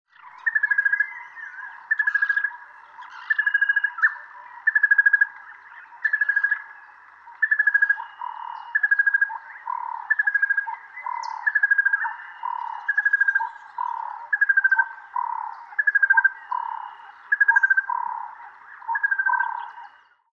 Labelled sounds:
Yellow-fronted Tinkerbird (Pogoniulus chrysoconus)
- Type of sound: call
- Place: Jellis' Farm (Lazy J Ranch), Lusaka, Zambia
- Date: 2016-09-24 07:00